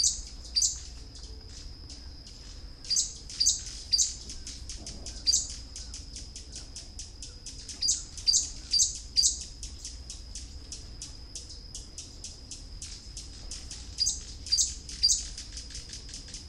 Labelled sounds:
Brown Violetear (Colibri delphinae)
- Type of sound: call